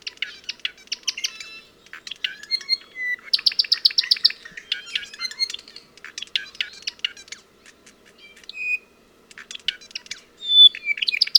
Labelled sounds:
Apapane (Himatione sanguinea)